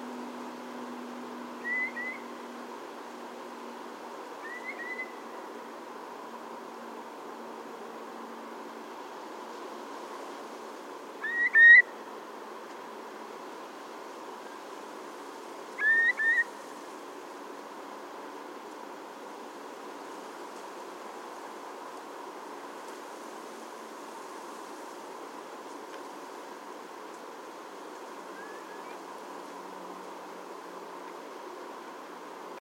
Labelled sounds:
Eurasian Curlew (Numenius arquata)
- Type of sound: nocturnal flight call